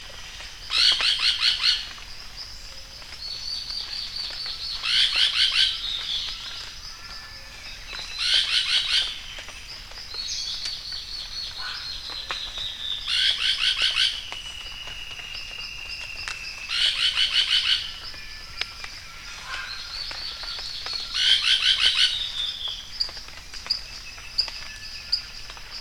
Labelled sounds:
Para Foliage-gleaner (Automolus paraensis)